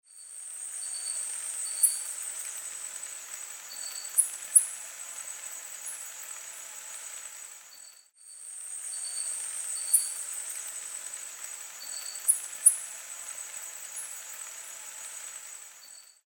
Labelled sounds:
Scarlet-thighed Dacnis (Dacnis venusta)
- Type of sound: flight call
- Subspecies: fuliginata
- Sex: male
- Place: Esmeraldas: Awacachi Biological Corridor, Río Bogotá area, Ecuador
- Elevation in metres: 100